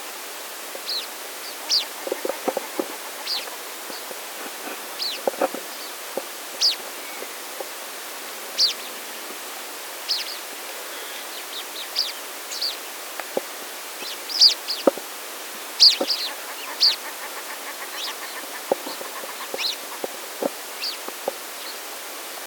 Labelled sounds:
Richard's Pipit (Anthus richardi)
- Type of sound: flight call
- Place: Ikh Tashgay, Dornod, Mongolia
- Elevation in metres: 700
- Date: 2019-07-22 07:30
- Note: small group in flight, calling